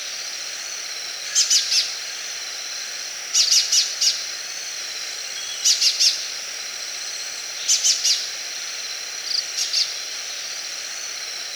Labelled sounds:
Grey-breasted Spiderhunter (Arachnothera modesta)
- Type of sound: call
- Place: Ranau District (near Ranau), Bahagian Pantai Barat, Sabah, Malaysia
- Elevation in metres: 600
- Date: 1982-11-23 07:30
- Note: Single bird in middle storey, at forest edge above the hotsprings